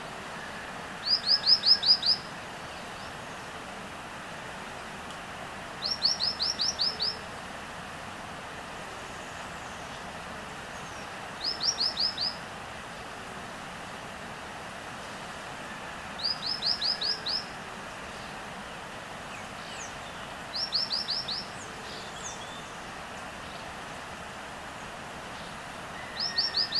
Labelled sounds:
Masked Gnatcatcher (Polioptila dumicola)
- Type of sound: song
- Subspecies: dumicola
- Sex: male
- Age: adult
- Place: Camping Tibolla, Coronel Freitas, Santa Catarina, Brazil
- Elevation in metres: 320
- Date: 2022-09-14 08:24